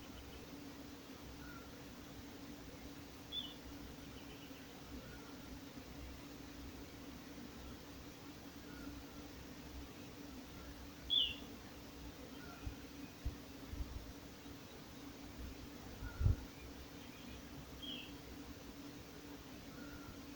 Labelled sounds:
Little Ringed Plover (Charadrius dubius)
- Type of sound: nocturnal flight call
- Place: Cuenca Alta del Manzanares (near Soto del Real), Madrid, Comunidad de Madrid, Spain
- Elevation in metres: 950
- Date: 2020-05-02 02:00